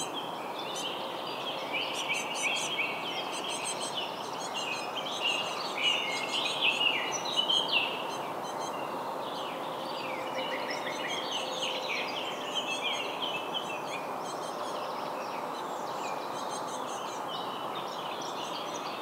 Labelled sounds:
Great Tit (Parus major)
- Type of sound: begging call